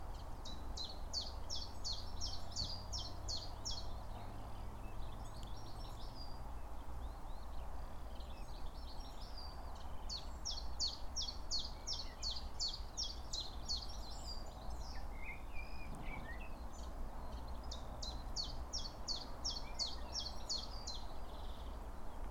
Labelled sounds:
Common Chiffchaff (Phylloscopus collybita)
- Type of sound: song
- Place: Great Britain (near West Ayton), North Yorkshire, England, United Kingdom
- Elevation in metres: 70
- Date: 2022-05-12 17:30